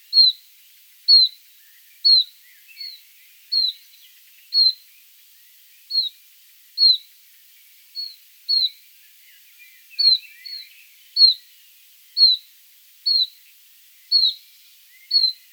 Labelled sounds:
Mountain Chiffchaff (Phylloscopus sindianus)
- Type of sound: alarm call, call
- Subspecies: lorenzii
- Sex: female, male
- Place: Zotikiantkari, Mtskheta-Mtianeti, Georgia
- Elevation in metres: 900
- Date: 2019-06-01 20:00
- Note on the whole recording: long series of calls of two birds, ID not 100%, as ssp. caucasicus of Common Chiffchaff cannot be fully excluded; at this altitude both species could occur